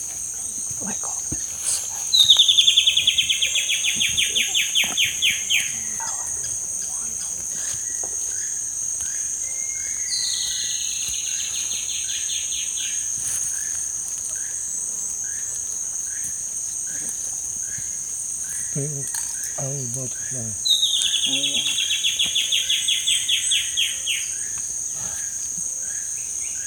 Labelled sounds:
White-bellied Antbird (Myrmeciza longipes)
- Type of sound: song
- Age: adult
- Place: Cémaco District, Emberá-Wounaan Comarca, Panama
- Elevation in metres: 20
- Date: 2019-11-28 09:30
- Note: within rainforest, some noises cut out